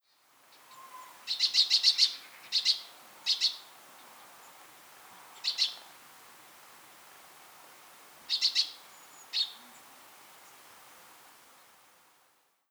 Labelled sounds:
Eurasian Tree Sparrow (Passer montanus)
- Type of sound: call
- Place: Järveküla, Tarvastu Parish, Viljandi County, Estonia
- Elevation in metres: 50
- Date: 2019-12-26 13:00